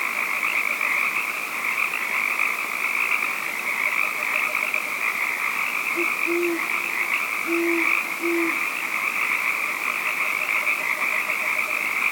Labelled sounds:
Great Horned Owl (Bubo virginianus)
- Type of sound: song